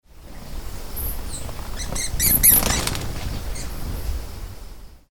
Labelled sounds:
Black Jacobin (Florisuga fusca)
- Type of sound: song
- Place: PN Itatiaia-Hotel Simon, Rio de Janeiro, Brazil
- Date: 2004-02-25